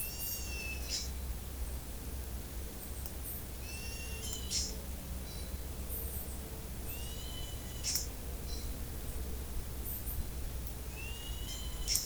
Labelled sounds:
Strong-billed Woodcreeper (Xiphocolaptes promeropirhynchus)
- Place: Montetik, San Cristóbal de las Casas, Chiapas, Mexico
- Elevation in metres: 2600
- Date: 2021-07-29 09:00